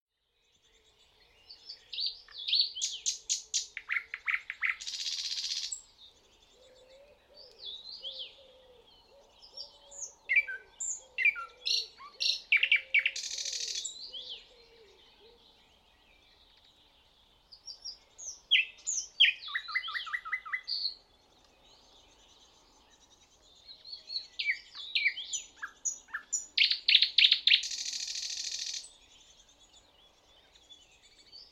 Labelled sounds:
Thrush Nightingale (Luscinia luscinia)
- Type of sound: song
- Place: Ventlinge strand, Öland, Sweden
- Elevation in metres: 0
- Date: 2022-06-07 07:00